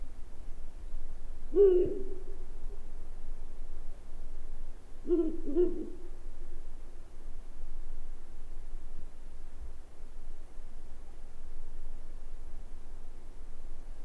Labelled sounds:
Ural Owl (Strix uralensis)
- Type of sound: song
- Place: Gmina Bukowsko (near Rzepedź), sanocki, Województwo podkarpackie, Poland
- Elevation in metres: 600
- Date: 2018-03-28 20:00